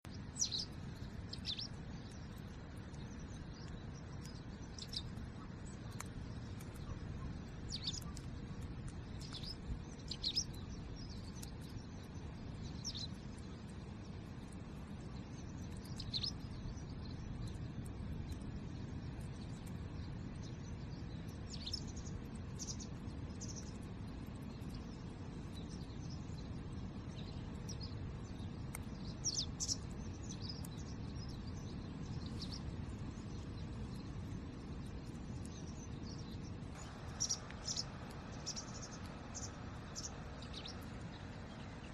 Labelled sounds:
White Wagtail (Motacilla alba)
- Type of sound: call
- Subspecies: yarrellii
- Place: Praia Norte, Viana do Castelo, Portugal
- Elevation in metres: 0
- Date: 2019-02-03 13:26